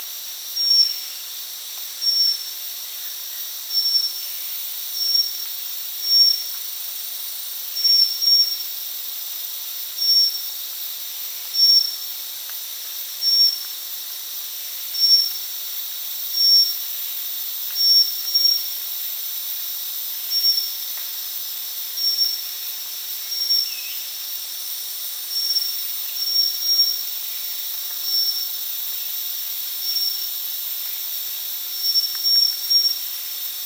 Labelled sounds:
White-crowned Forktail (Enicurus leschenaulti)
- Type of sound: call
- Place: Danum Valley Field Centre, Sabah, Malaysia
- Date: 2019-10-01 14:07